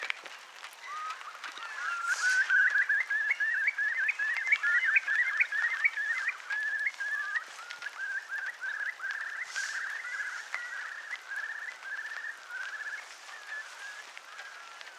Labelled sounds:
Eurasian Curlew (Numenius arquata)
- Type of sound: call
- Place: Parco del Delta del Po, Province of Rovigo, Veneto, Italy
- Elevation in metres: 0
- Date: 2024-03-04 15:30